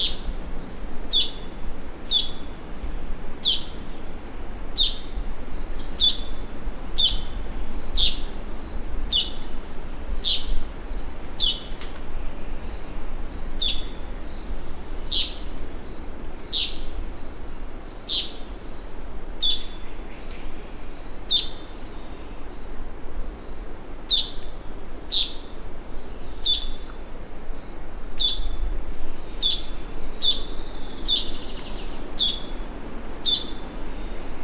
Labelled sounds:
Puerto Rican Tody (Todus mexicanus)